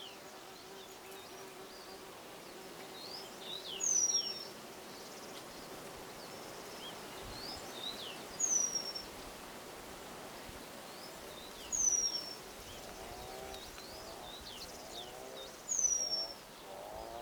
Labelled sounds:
Eurasian Penduline Tit (Remiz pendulinus)
- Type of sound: call-song